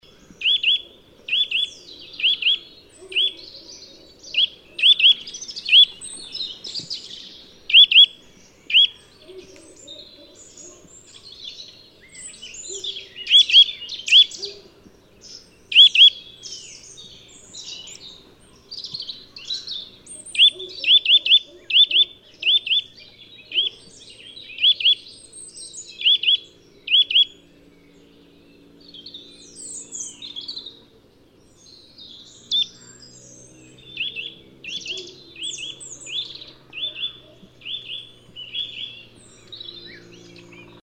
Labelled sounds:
Eurasian Nuthatch (Sitta europaea)
- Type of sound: song
- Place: Llac de Graugés, Avià, El Berguedà, Catalunya, Spain
- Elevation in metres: 600
- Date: 2019-03-10 09:00